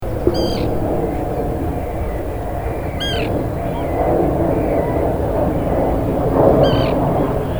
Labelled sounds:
Common Tern (Sterna hirundo)
- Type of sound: call
- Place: Vogelplas Starrevaart, Leidschendam, ZH, Netherlands
- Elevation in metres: 0
- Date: 2010-06-05 15:15
- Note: flying over my head